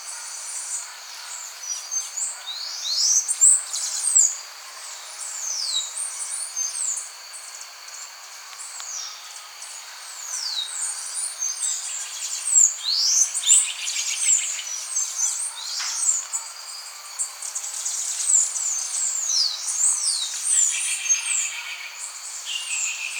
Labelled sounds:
Bananaquit (Coereba flaveola)
- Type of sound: song